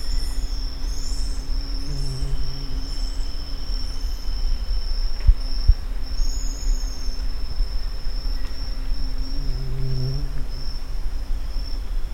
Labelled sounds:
Moustached Puffbird (Malacoptila mystacalis)
- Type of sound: song?